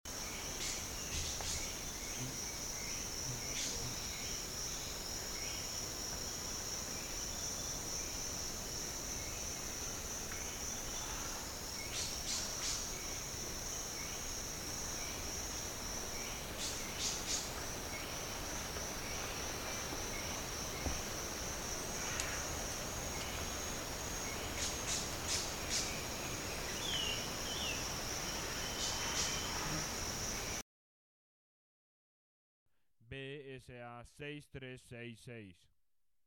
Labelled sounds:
Ringed Antpipit (Corythopis torquatus)